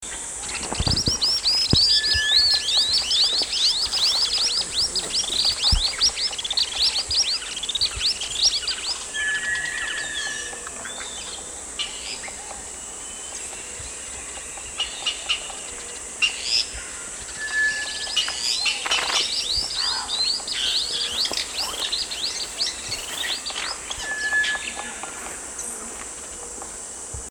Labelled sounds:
White-throated Jacamar (Brachygalba albogularis)
- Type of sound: song
- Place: Ramal do Noca, Rio Branco, Acre, Brazil
- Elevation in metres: 200
- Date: 2018-07-31 07:00